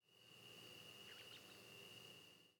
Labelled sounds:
Ring Ouzel (Turdus torquatus)
- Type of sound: nocturnal flight call
- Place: El Baix Camp (near Riudecols), Tarragona, Catalunya, Spain
- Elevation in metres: 320
- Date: 2022-10-20 01:30